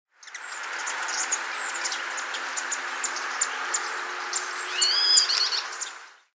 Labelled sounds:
Hutton's Vireo (Vireo huttoni)
- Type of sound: call
- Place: San Jose del Pacifico, Oaxaca, Mexico
- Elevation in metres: 2600
- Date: 2018-12-16 07:30
- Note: Natural call from a bird about 5m up in pine-oak woodland around edge of lodge clearing